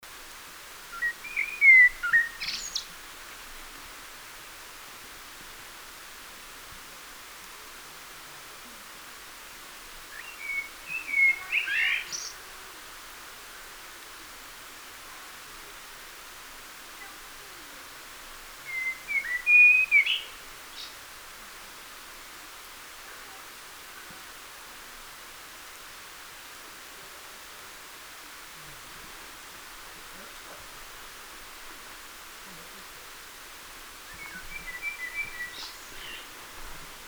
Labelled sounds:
Common Blackbird (Turdus merula)
- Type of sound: song
- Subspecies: merula
- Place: Karkonosze National Park (near Karpacz), jeleniogórski, Dolnoslaskie, Poland
- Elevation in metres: 1200
- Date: 2013-05-02 19:44